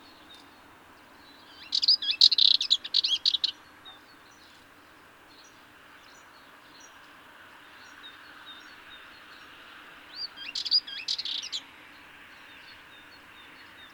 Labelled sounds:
Sardinian Warbler (Curruca melanocephala)
- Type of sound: song
- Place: Anglet, Pyrénées-Atlantiques, Nouvelle-Aquitaine, France
- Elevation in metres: 0
- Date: 2019-04-13 07:30